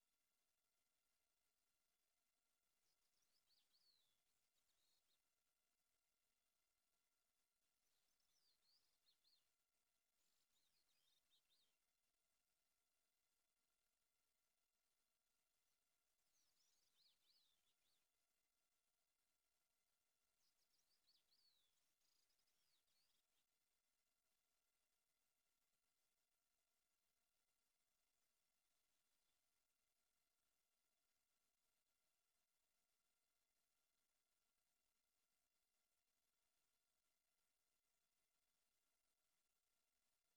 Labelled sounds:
Grey-cheeked Thrush (Catharus minimus)
- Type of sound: song